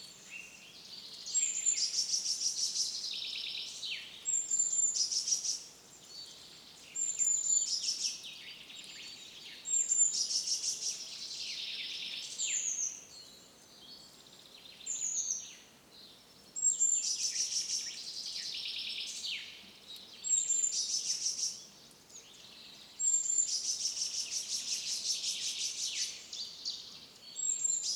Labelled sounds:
Eurasian Blue Tit (Cyanistes caeruleus)
- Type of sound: call